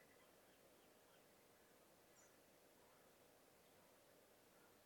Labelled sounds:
Spotted Flycatcher (Muscicapa striata)
- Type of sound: flight call, nocturnal flight call
- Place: Coudray, Mayenne, Pays de la Loire, France
- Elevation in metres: 70
- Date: 2000-04-27 03:30